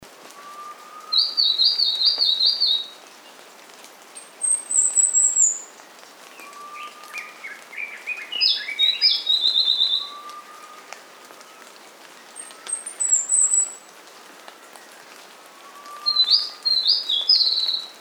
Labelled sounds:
White-spectacled Warbler (Phylloscopus intermedius)
- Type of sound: song
- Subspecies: intermedius
- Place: Emei Feng, Fujian, China
- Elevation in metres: 1500
- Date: 2014-05-12 12:27